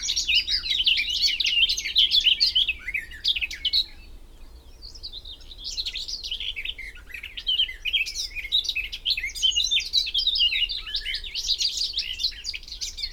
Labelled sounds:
Garden Warbler (Sylvia borin)
- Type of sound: song